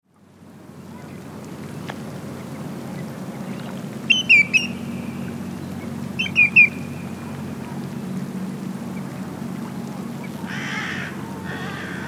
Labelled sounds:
Common Greenshank (Tringa nebularia)
- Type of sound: alarm call, call
- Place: Touza das Aceñas, O Carreirón, Arousa, Pontevedra, Galicia, Spain
- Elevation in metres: 0
- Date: 2020-08-25 14:30